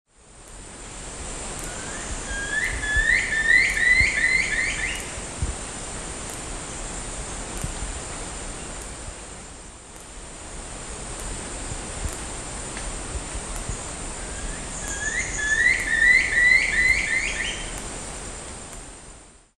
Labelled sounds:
Northern Barred Woodcreeper (Dendrocolaptes sanctithomae)
- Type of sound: song
- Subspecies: colombianus
- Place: Esmeraldas: Playa de Oro, village and vicinity, Río Santiago, Ecuador
- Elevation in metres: 130
- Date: 1997-04-23